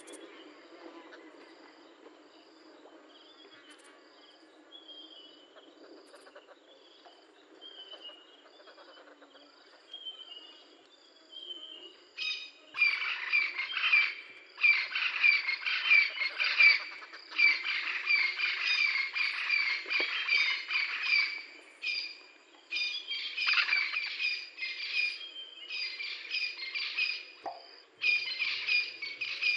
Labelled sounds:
Crested Francolin (Ortygornis sephaena)
- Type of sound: song